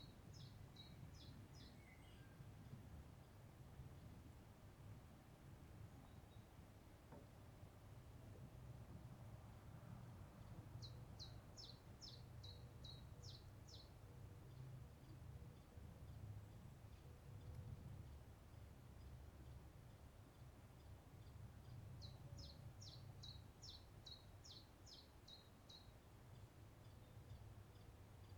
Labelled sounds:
Common Chiffchaff (Phylloscopus collybita)